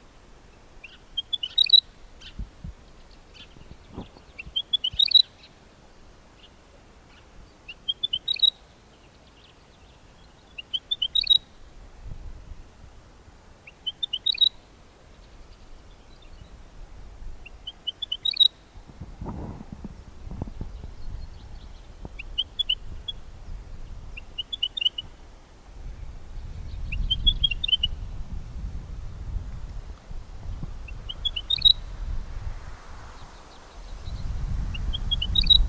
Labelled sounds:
Large-billed Lark (Galerida magnirostris)